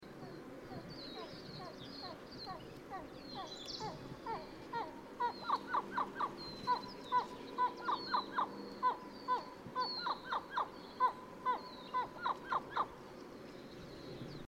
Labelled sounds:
Arabian Partridge (Alectoris melanocephala)
- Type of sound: song
- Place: Al Soudah Waterfall, Saudi Arabia
- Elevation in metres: 2600
- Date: 2022-08-17 09:00